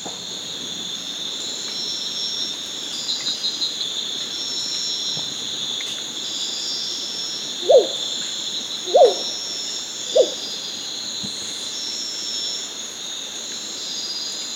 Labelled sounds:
Mottled Owl (Strix virgata)
- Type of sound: song